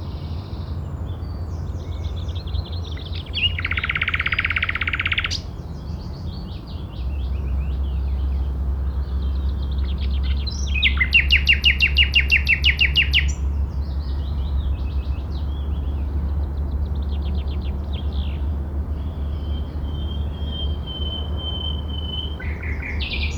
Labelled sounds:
Common Nightingale (Luscinia megarhynchos)
- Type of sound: song